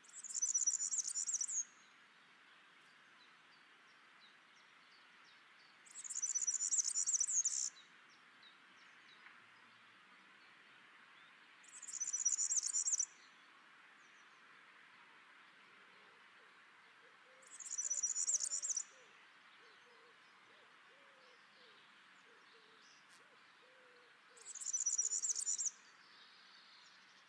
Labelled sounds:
European Serin (Serinus serinus)
- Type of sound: song